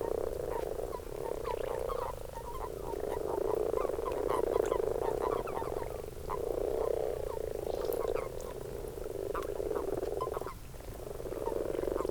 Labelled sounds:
Common Frog (Rana temporaria)
- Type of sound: advertisement call